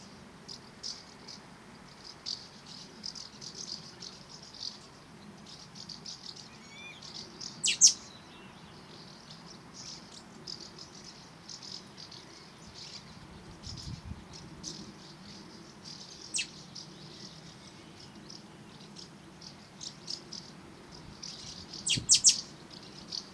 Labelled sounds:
Common Blackbird (Turdus merula)
- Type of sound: call